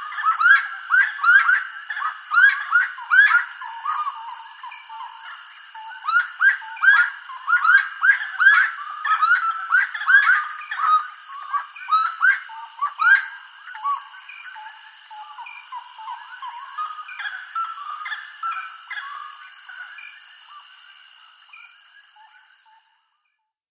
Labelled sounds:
Slaty-breasted Wood Rail (Aramides saracura)
- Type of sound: song